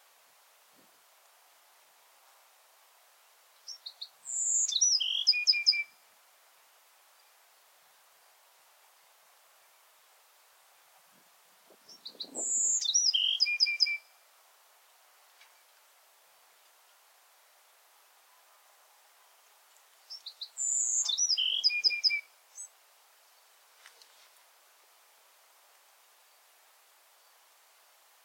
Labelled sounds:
Bewick's Wren (Thryomanes bewickii)